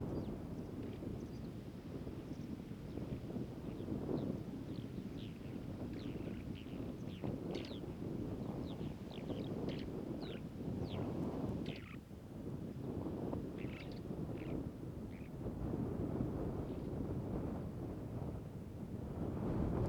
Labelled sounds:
Eurasian Skylark (Alauda arvensis)
- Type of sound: flight call
- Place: Alkwifriah, Al-Ahsa, Eastern Province, Saudi Arabia
- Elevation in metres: 70
- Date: 2021-12-03 09:30